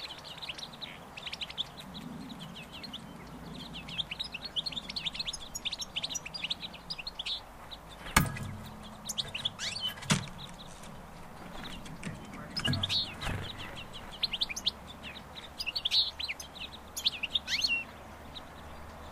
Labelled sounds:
European Goldfinch (Carduelis carduelis)